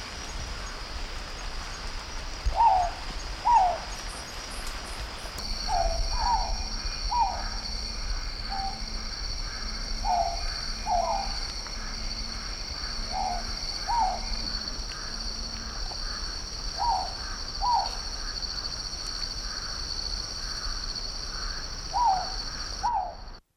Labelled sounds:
Papuan Boobook (Ninox theomacha)
- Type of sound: song